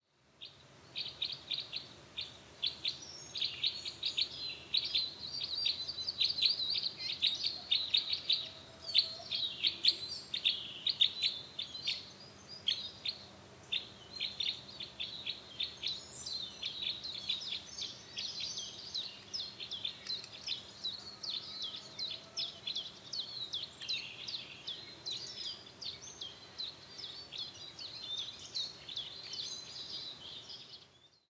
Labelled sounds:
Red Crossbill (Loxia curvirostra)
- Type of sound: flight call
- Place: Kåddis, Umeå, Västerbottens län, Sweden
- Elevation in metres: 60
- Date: 2023-07-13 15:00
- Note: SNR 43dB (ISO/ITU). Call type N4/C